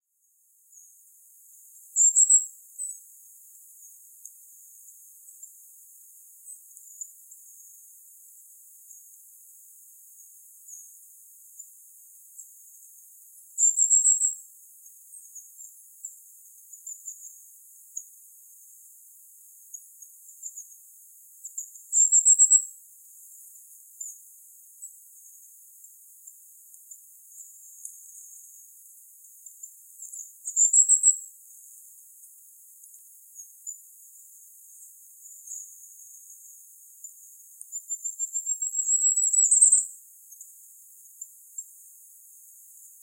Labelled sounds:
Common Firecrest (Regulus ignicapilla)
- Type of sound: call, song
- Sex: male
- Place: Mölndal, Mölndal Municipality, Västra Götalands län, Sweden
- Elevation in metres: 20
- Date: 2023-03-22 07:30
- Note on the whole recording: high pass 6500 Hz noise reduction 6 db shortened intervals